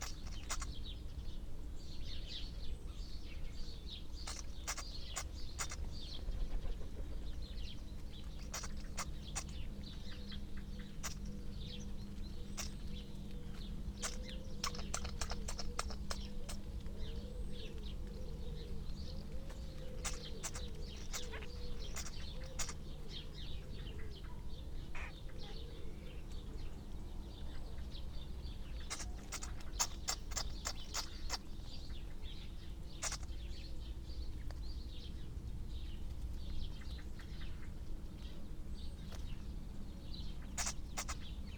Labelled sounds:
Common Starling (Sturnus vulgaris)